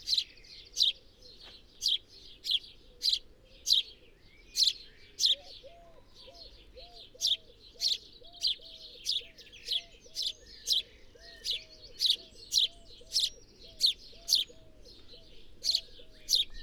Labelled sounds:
House Sparrow (Passer domesticus)
- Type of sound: song